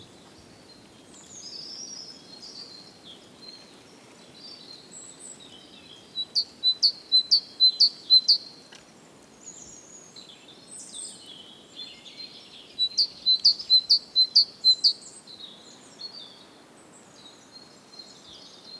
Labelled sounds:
Great Tit (Parus major)
- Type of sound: song